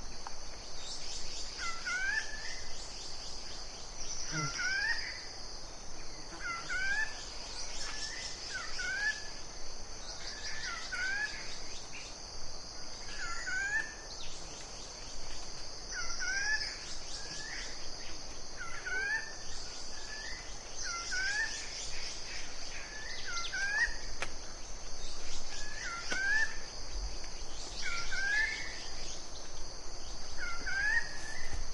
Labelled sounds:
Ruddy Foliage-gleaner (Clibanornis rubiginosus)
- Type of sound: song